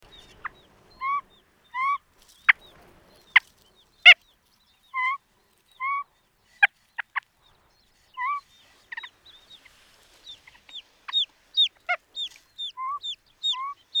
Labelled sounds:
Least Seedsnipe (Thinocorus rumicivorus)
- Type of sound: call
- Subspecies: rumicivorus
- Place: Pali Aike entrance road, XII Region, Chile
- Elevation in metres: 150
- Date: 2012-11-11 09:30
- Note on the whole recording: calls from a female bird near two very young chicks; while giving these calls the bird was performing various distraction displays, while a male bird was perched nearby but didn't make any noise